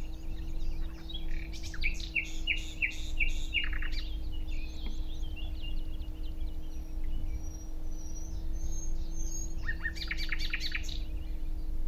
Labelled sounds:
Common Nightingale (Luscinia megarhynchos)
- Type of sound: song